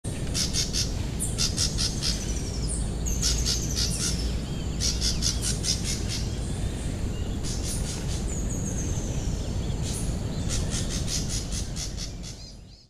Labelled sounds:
Bay Wren (Cantorchilus nigricapillus)
- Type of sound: call
- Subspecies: costaricensis
- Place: Puerto Viejo de Talamanca, Limón, Costa Rica
- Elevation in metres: 40
- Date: 2017-10-24 06:00
- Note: Filter added to rid of environmental noise. One bird calling naturally. No PLay back used